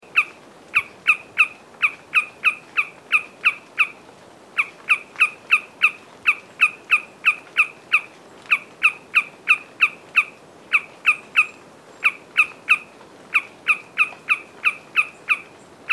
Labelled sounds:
Blackish Tapaculo (Scytalopus latrans)
- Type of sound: song
- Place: Monterredondo, Cundinamarca, Colombia
- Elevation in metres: 2500
- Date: 2014-04-02 09:00